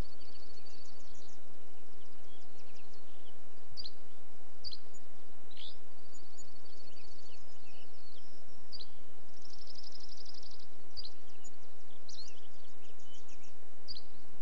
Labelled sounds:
American Dusky Flycatcher (Empidonax oberholseri)
- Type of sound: song